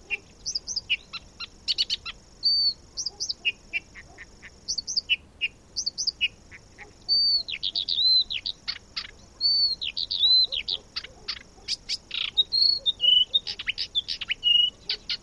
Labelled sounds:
Blyth's Reed Warbler (Acrocephalus dumetorum)
- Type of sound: song